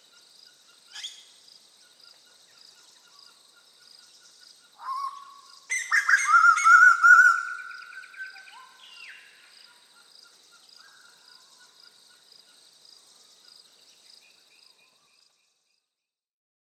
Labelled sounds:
Pacific Koel (Eudynamys orientalis)